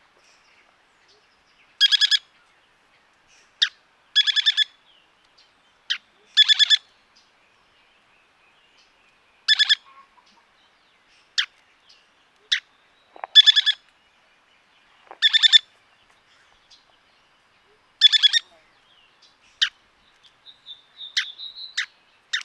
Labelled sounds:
Blackish-headed Spinetail (Synallaxis tithys)
- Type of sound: call